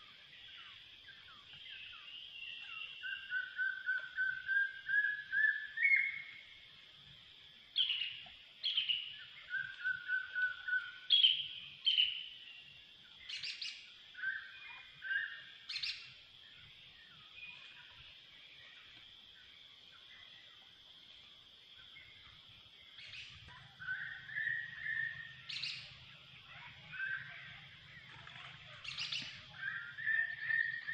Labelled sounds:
Rüppell's Robin-Chat (Cossypha semirufa)